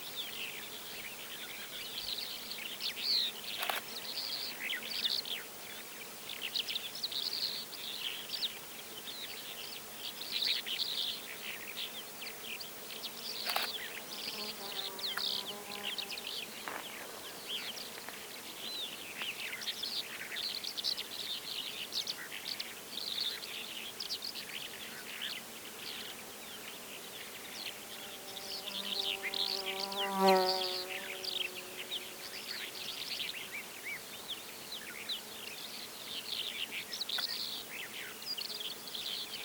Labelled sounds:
Bimaculated Lark (Melanocorypha bimaculata)